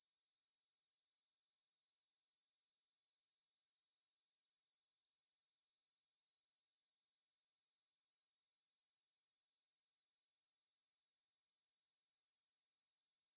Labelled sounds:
Blue-and-black Tanager (Tangara vassorii)
- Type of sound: call
- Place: Cajamarca, Tolima, Colombia
- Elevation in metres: 2950
- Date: 2013-03-26 10:40
- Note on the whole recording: Ref OHM 453. Un grupo de tres individuos forrajeando en el dosel en bosque montano alto en regeneración